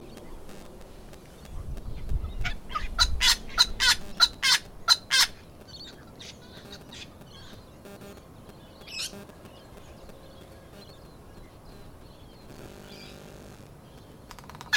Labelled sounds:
Little Wattlebird (Anthochaera chrysoptera)
- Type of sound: call
- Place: Manly, New South Wales, Australia
- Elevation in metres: 80
- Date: 2015-06-13 09:30
- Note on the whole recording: I've normalised the recording. Unfortunately it sounds like one bird whereas it was in animated conversation with another bird